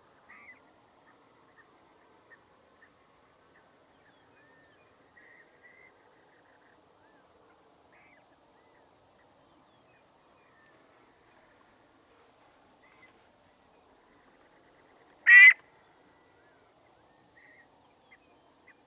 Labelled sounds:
Scaled Quail (Callipepla squamata)